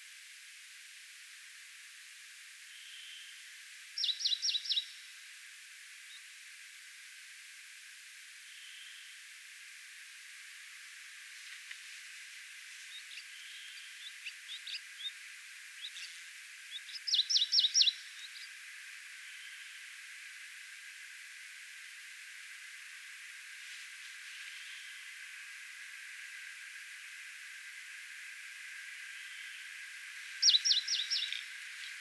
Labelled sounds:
Dusky Warbler (Phylloscopus fuscatus)
- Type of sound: song